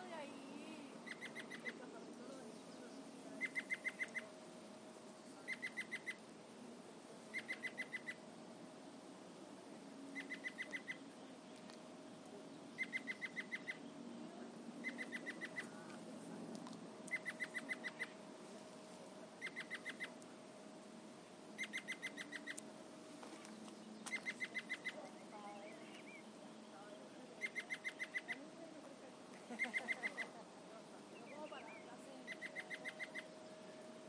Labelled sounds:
Northern White-fringed Antwren (Formicivora intermedia)
- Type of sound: song